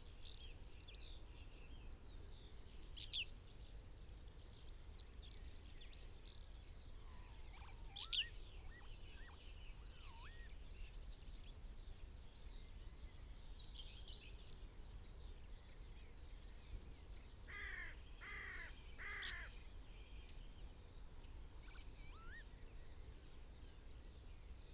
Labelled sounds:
Common Whitethroat (Curruca communis)
- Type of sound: song